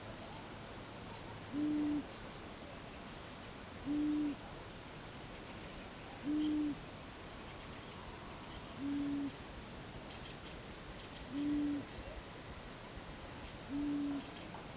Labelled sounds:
Long-eared Owl (Asio otus)
- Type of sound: song
- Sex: male
- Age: adult
- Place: Gmina Czchów (near Złota), Powiat brzeski, Małopolskie, Poland
- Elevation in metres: 260
- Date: 2021-03-06 19:00